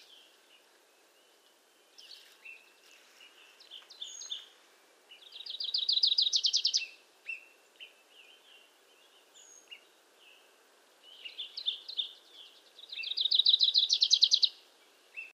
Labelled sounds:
Grace's Warbler (Setophaga graciae)
- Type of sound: song